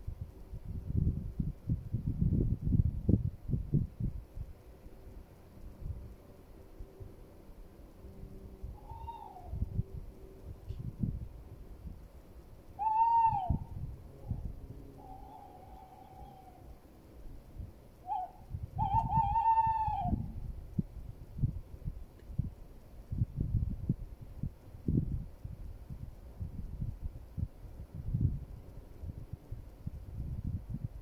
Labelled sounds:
Tawny Owl (Strix aluco)
- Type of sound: call